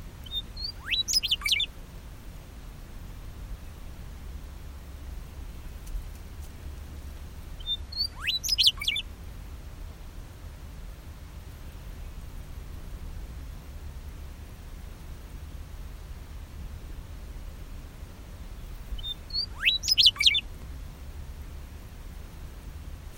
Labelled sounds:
Western Meadowlark (Sturnella neglecta)
- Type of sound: song